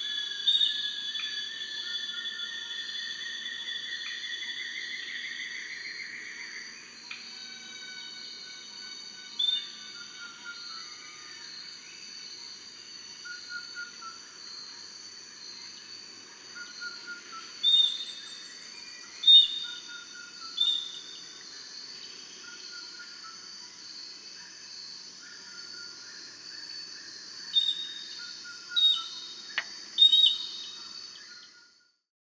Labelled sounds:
Wallace's Hawk-Eagle (Nisaetus nanus)